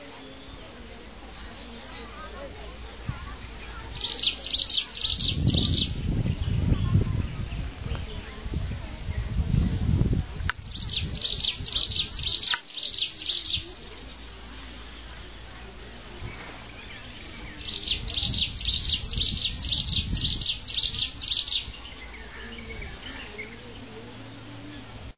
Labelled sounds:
Jungle Prinia (Prinia sylvatica)
- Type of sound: song